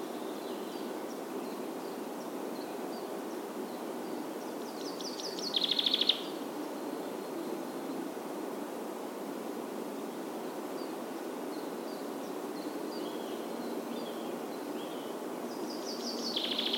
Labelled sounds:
Common Chaffinch (Fringilla coelebs)
- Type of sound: song